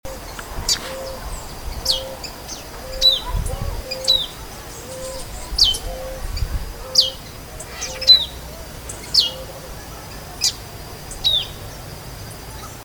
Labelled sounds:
Lined Seedeater (Sporophila lineola)
- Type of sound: call
- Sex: male
- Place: Lavras, Minas Gerais, Brazil
- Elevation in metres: 1000
- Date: 2014-02-02 12:00